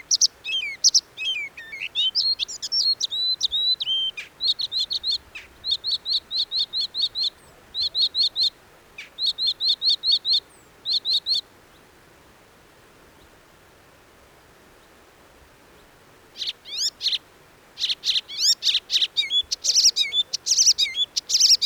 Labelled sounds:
Icterine Warbler (Hippolais icterina)
- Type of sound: song